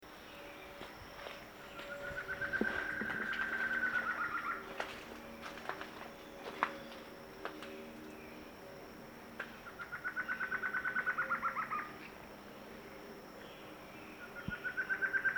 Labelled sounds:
Amazonian Antshrike (Thamnophilus amazonicus)
- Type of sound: song
- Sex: male
- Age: adult
- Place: Caracaraí, Roraima, Brazil
- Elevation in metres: 50
- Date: 2022-01-11 07:40